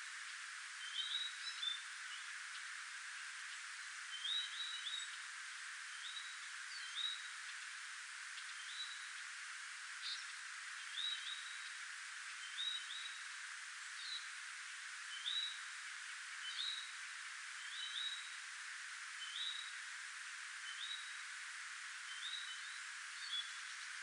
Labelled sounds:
Eurasian Siskin (Spinus spinus)